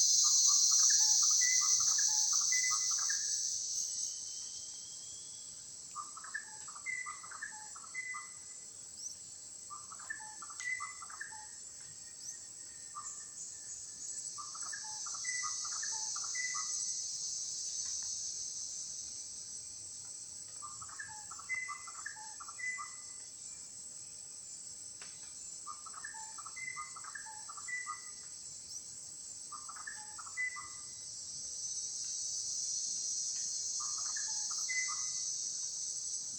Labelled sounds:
Song Wren (Cyphorhinus phaeocephalus)
- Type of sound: song